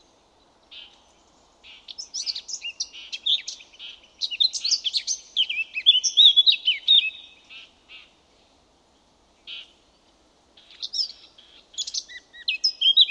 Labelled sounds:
Eurasian Blackcap (Sylvia atricapilla)
- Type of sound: song